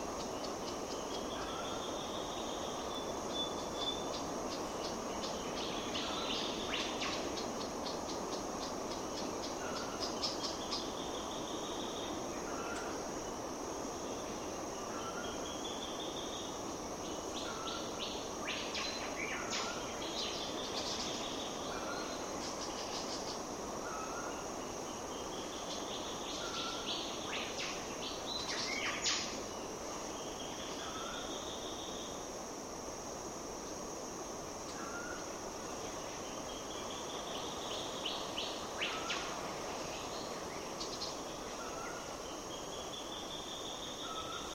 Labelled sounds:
Buff-bellied Monarch (Neolalage banksiana)
- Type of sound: call